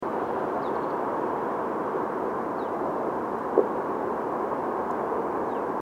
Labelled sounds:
Lapland Longspur (Calcarius lapponicus)
- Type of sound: nocturnal flight call
- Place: Thames View Hill, Chafford Hundred, United Kingdom
- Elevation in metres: 30
- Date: 2019-10-27 21:30
- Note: recorded during a nocturnal migration study